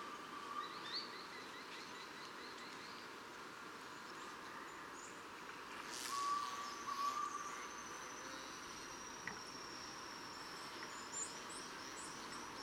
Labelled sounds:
White-throated Antpitta (Grallaria albigula)
- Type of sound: song